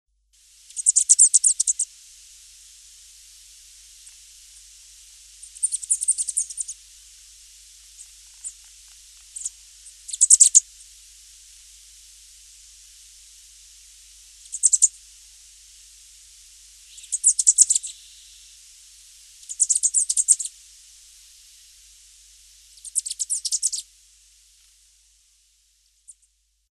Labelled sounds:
Tamarugo Conebill (Conirostrum tamarugense)
- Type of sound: song
- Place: Salar de Atacama, II Region, Chile